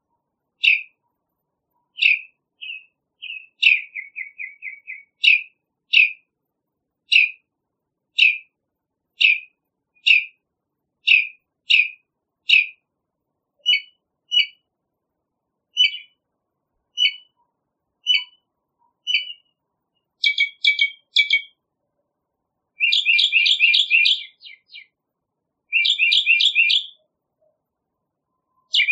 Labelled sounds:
Northern Mockingbird (Mimus polyglottos)
- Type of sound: call